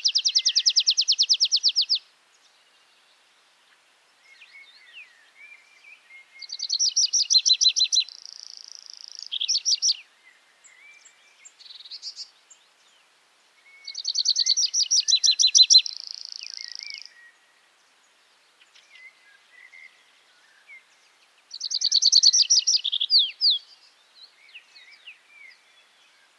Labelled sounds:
Tree Pipit (Anthus trivialis)
- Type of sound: song